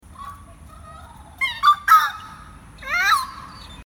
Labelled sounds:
Orange-footed Scrubfowl (Megapodius reinwardt)
- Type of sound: call
- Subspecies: tumulus
- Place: Darwin City, Darwin Municipality, Northern Territory, Australia
- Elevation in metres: 30
- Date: 2017-04-14 07:00
- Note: Two birds calling to each other beside a busy road